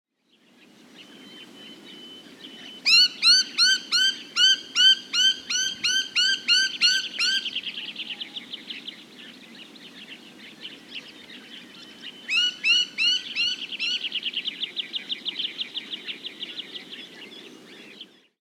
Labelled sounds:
Yellow-throated Miner (Manorina flavigula)
- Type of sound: call
- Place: Paroo Darling National Park, New South Wales, Australia
- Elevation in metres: 120
- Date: 2020-09-02 07:30